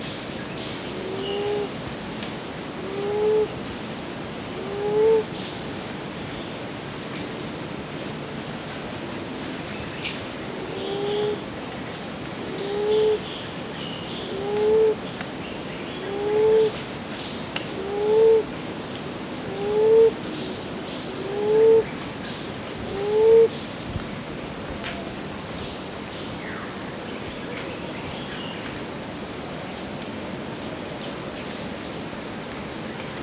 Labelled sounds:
Common Emerald Dove (Chalcophaps indica)
- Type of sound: song
- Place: Kranji Marshes, Singapore
- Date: 2022-02-08 08:06
- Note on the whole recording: High pass filter 200hz. Male, likely immature. I was standing directly under the bird, but the typical introductory "tok" note before its "woo" was barely audible/nonexistent. All bouts in this sound recording are full motifs